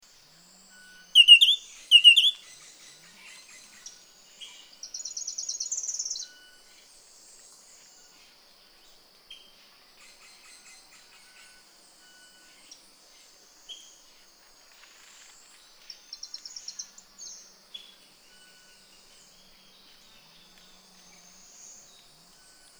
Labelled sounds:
Black-and-white Becard (Pachyramphus albogriseus)
- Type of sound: song
- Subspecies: guayaquilensis
- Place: Milpe, Pichincha, Ecuador
- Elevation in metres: 1100
- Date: 2012-08-25 09:00
- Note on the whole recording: natural vocalization; song from the male of a pair of birds on the edge of dense foothill forest. While singing the bird was mostly obscured near the top of a medium-height tree